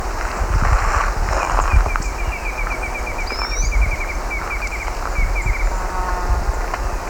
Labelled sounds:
Equatorial Antpitta (Grallaria saturata)
- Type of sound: song
- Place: Yanacocha Reserve, Pichincha, Ecuador
- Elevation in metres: 3500
- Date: 1996-11-10